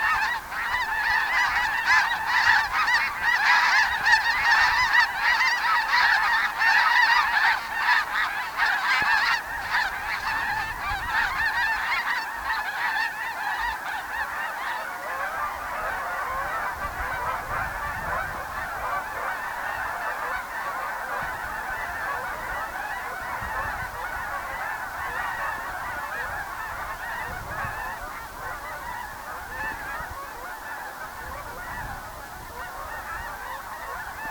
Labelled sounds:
Snow Goose (Anser caerulescens)
- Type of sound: call